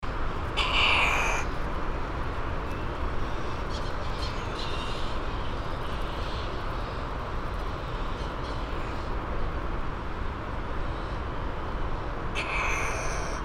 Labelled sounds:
Bonin Petrel (Pterodroma hypoleuca)
- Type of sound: call, flight call
- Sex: female, male
- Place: Sand Island Midway Atoll, United States
- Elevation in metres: 10
- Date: 2012-03-18 03:02